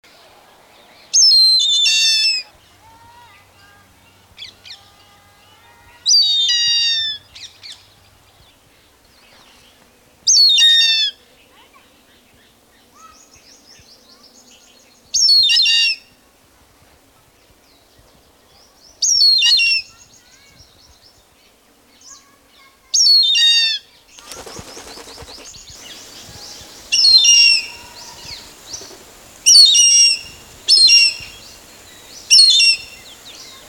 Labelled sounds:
Indian Grey Hornbill (Ocyceros birostris)
- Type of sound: call
- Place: Ghasaula, Bharatpur, Rajasthan, India
- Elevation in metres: 180
- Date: 1986-02-11 12:10